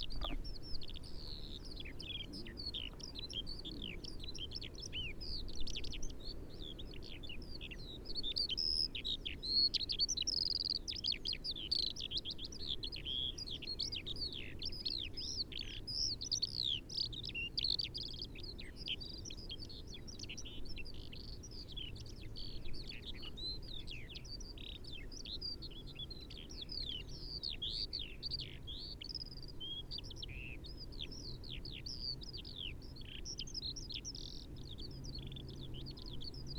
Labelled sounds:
Eurasian Skylark (Alauda arvensis)
- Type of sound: song
- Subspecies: arvensis
- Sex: male
- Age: adult
- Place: Ryedale District (near West Lutton), North Yorkshire, England, United Kingdom
- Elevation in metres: 90
- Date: 2022-03-13 07:23